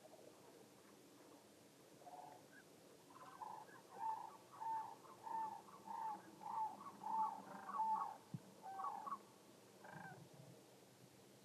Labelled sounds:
Sandhill Crane (Antigone canadensis)
- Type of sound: call